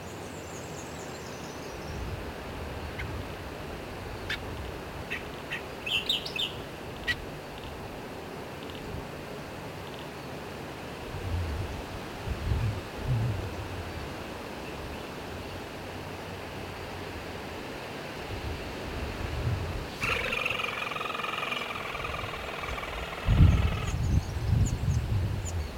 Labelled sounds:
Spotless Crake (Zapornia tabuensis)